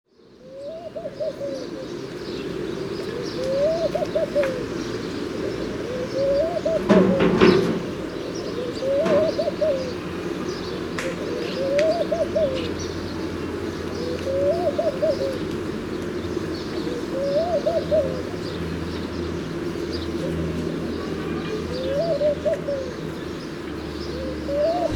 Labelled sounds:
Laughing Dove (Spilopelia senegalensis)
- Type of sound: song
- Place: Nouakchott, Nouakchott, Trarza, Mauritania
- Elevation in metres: 0
- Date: 1999-04-02 09:30